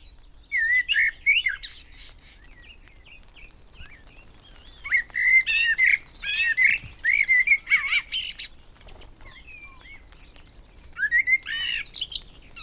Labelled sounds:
Common Blackbird (Turdus merula)
- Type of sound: song